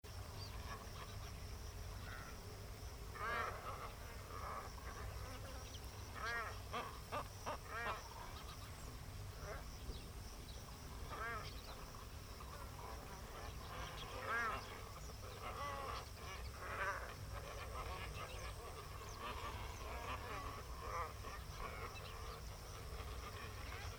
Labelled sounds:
Glossy Ibis (Plegadis falcinellus)
- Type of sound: call
- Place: Paraje Natural Brazo del Este del Guadalquivir, Spain
- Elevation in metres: 0
- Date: 2017-09-03